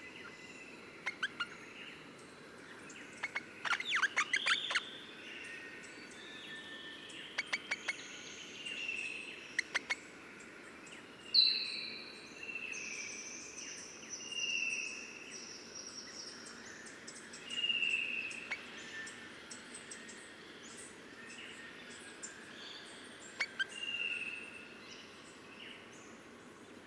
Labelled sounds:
Crimson Rosella (Platycercus elegans)
- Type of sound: call